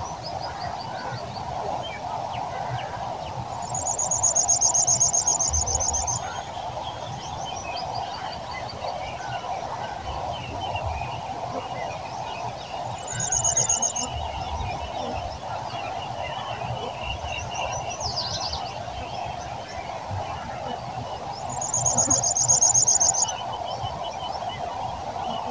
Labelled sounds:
Jerdon's Bush Lark (Mirafra affinis)